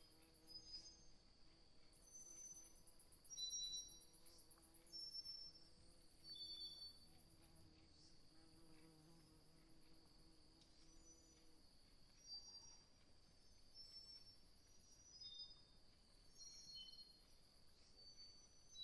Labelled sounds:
Andean Solitaire (Myadestes ralloides)
- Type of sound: song